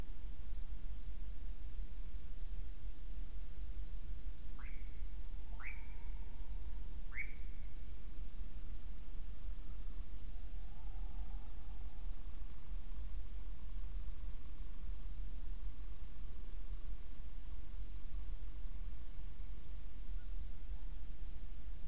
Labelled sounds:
European Nightjar (Caprimulgus europaeus)
- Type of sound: call, flight call, Trill
- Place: Bishops Wood, near Chipnall, Shropshire/Staffordshire, England, United Kingdom
- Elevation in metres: 140
- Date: 2022-06-15 01:30